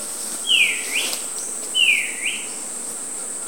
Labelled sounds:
Varzea Schiffornis (Schiffornis major)
- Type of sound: song
- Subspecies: major
- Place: Ramal do Noca, Rio Branco, Acre, Brazil
- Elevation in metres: 200
- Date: 2018-08-03 10:00